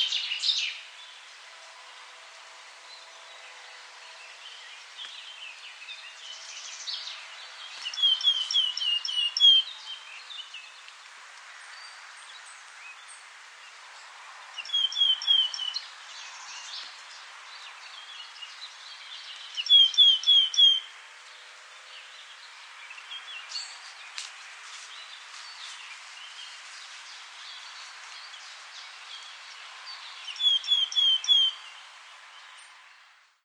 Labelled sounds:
Caspian Tit (Poecile hyrcanus)
- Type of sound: song